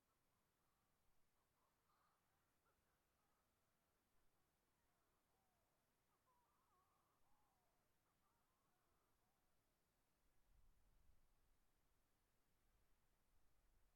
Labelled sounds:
Manx Shearwater (Puffinus puffinus)